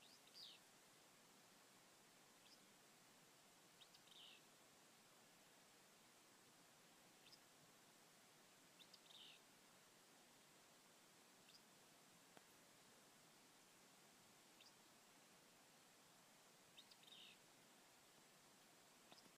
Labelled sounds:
Willow Flycatcher (Empidonax traillii)
- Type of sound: call
- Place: Bovill, Latah County, Idaho, United States
- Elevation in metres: 900
- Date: 2014-06-24 10:00